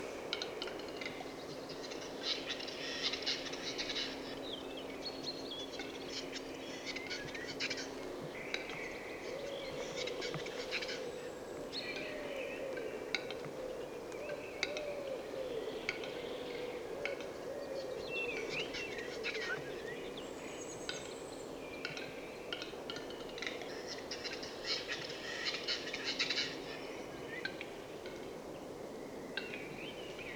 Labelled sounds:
Western Capercaillie (Tetrao urogallus)
- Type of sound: lek, several males fighting, song
- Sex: female, male
- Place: Bellefontaine, Jura, Bourgogne-Franche-Comté, France
- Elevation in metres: 1100
- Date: 2021-04-23 07:00